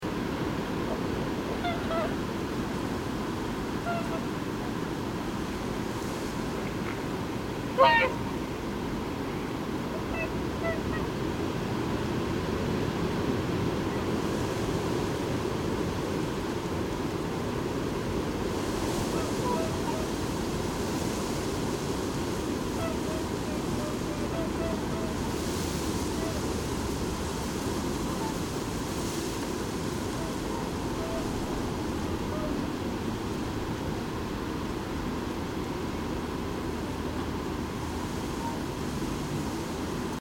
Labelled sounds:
Whooper Swan (Cygnus cygnus)
- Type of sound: nocturnal flight call
- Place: Great Britain (near Hexham), Northumberland, England, United Kingdom
- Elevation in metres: 150
- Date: 2022-02-26 19:00
- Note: Nocmig recording from garden. Telinga Stereo mic Mk3. Zoom f4. Audition. 500 Hz hpf. Normalise -6 dB. Light winds from SW